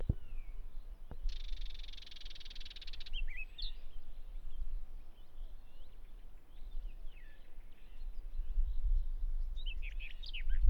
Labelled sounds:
Barred Warbler (Curruca nisoria)
- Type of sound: song
- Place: Marki, Wołomin County, Masovian Voivodeship, Poland
- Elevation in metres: 80
- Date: 2014-05-31 07:00
- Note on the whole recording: bird was singin in dense bush on the meadow near pine forest